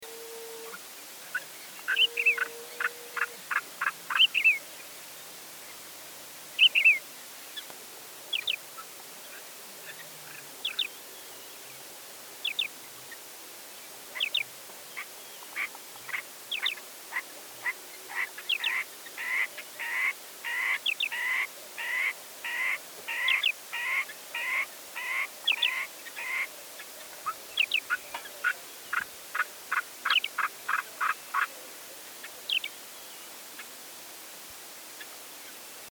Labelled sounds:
Northern Black Korhaan (Afrotis afraoides)
- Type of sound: song
- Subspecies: afraoides
- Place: Faan Meintjes Nature Reserve (near Klerksdorp), Southern DC, North West, South Africa
- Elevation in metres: 1400
- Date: 2019-10-28 05:30